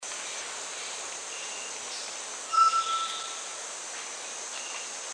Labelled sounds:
Solitary Tinamou (Tinamus solitarius)
- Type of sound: song
- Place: Estação Ecológica de Murici, Murici, Alagoas, Brazil
- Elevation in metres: 560
- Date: 2018-03-29 12:20
- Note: DCB 748-7